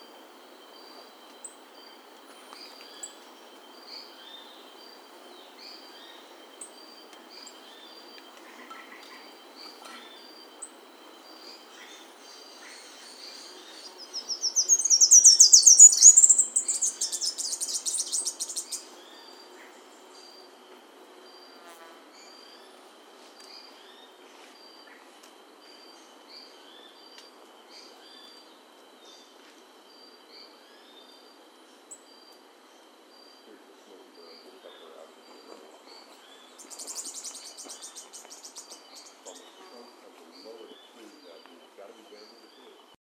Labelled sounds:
Three-striped Warbler (Basileuterus tristriatus)